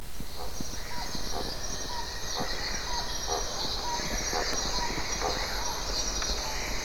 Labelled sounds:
Marail Guan (Penelope marail)
- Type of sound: call
- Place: Lower Rio Caura area, Bolivar, Venezuela
- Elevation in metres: 50
- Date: 1997-03-25 05:15
- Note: ID certainty 70%. (Archiv. tape 57 side A track 30 seq. B)